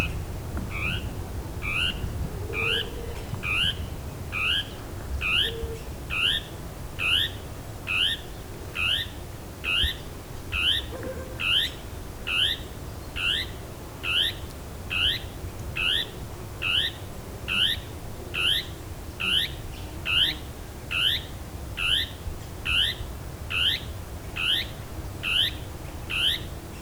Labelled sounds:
Dusky Tapaculo (Scytalopus fuscus)
- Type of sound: song
- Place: Casablanca, Valparaiso, Valparaíso, Chile
- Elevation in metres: 10
- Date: 2023-01-08 09:00